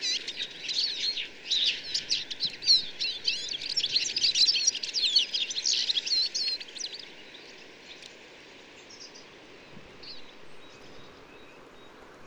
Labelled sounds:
Eurasian Siskin (Spinus spinus)
- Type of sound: song